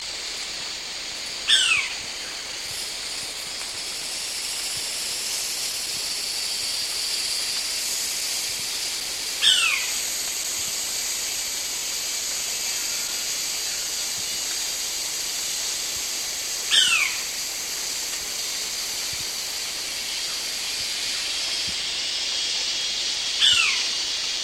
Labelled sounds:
Bar-bellied Pitta (Hydrornis elliotii)
- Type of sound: call
- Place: Cuc Phuong NP, Vietnam
- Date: 1994-05-28
- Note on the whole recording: Previously published on AVoCet as AV5462. Certainty: 100%. ID determined by: seen. GPS: xeno-canto. Habitat: primary forest in an area of jagged karst outcrop. Recorded May 26-31, 1994